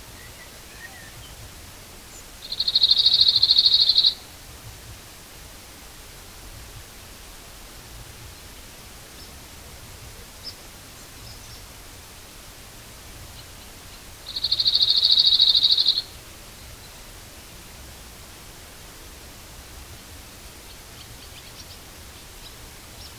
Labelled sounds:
Cirl Bunting (Emberiza cirlus)
- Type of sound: song